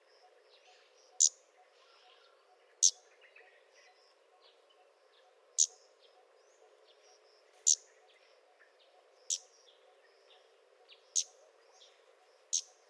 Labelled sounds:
Scarlet-headed Flowerpecker (Dicaeum trochileum)
- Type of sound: call
- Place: Gerokgak, Kabupaten Buleleng, Bali, Indonesia
- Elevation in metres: 40
- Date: 2017-06-23 07:30